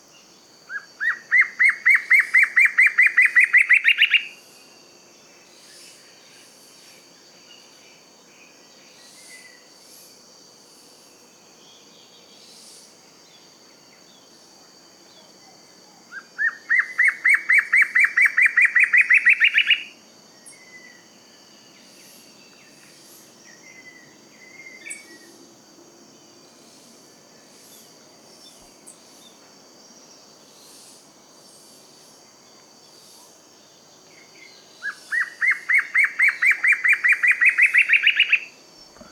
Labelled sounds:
Black-crested Antshrike (Sakesphorus canadensis)
- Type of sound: song
- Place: Meerzorg, Meerzorg, Commewijne, Suriname
- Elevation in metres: 10
- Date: 2019-03-02 00:00